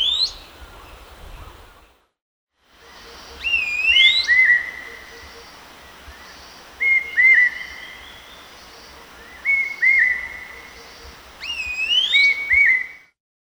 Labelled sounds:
Blue-winged Laughingthrush (Trochalopteron squamatum)